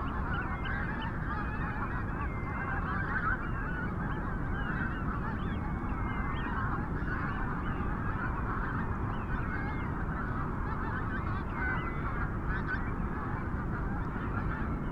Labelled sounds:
Pink-footed Goose (Anser brachyrhynchus)